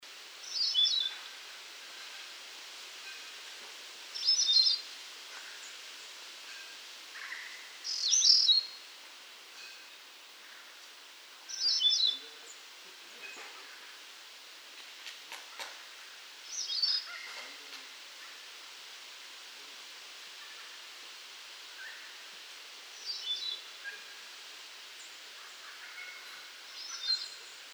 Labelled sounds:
Russet Nightingale-Thrush (Catharus occidentalis)
- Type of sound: song
- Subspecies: olivascens
- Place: Cerro Cinco Millas, near Madera, Chihuahua, Mexico
- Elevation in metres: 2600
- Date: 2013-08-10 11:38
- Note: 3rd recording of this individual